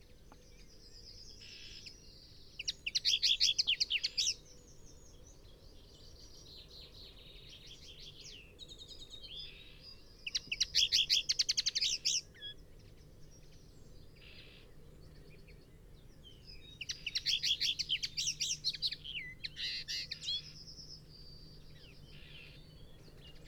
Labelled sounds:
Common Linnet (Linaria cannabina)
- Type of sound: flight call, song
- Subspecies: cannabina
- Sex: male
- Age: adult
- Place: Ryedale District (near Weaverthorpe), North Yorkshire, England, United Kingdom
- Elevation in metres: 110
- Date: 2020-06-09 07:06